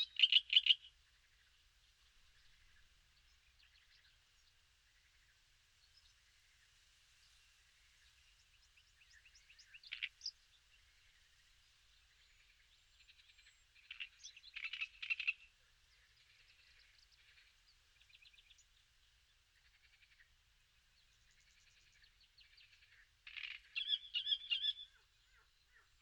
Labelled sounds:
Great Reed Warbler (Acrocephalus arundinaceus)
- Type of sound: song